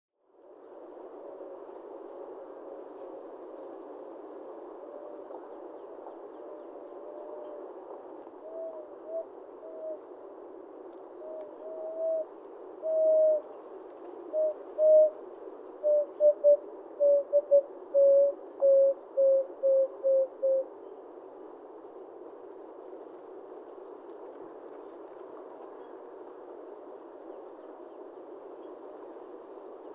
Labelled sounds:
Black-billed Wood Dove (Turtur abyssinicus)
- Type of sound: song
- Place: Tujering, Gambia
- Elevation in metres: 20
- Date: 2018-06-25 10:30